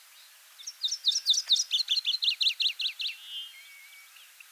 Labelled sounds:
Black-polled Yellowthroat (Geothlypis speciosa)
- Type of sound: song
- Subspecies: limnatis
- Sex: male
- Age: adult
- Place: Erongarícuaro, Michoacán, Mexico
- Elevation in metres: 2000
- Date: 2020-07-11 07:30